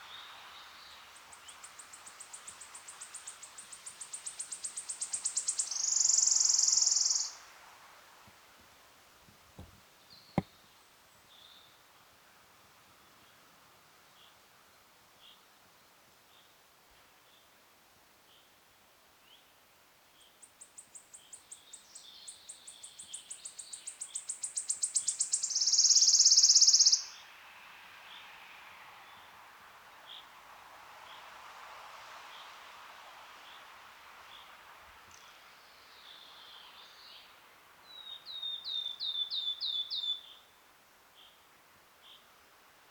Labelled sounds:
Wood Warbler (Phylloscopus sibilatrix)
- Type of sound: song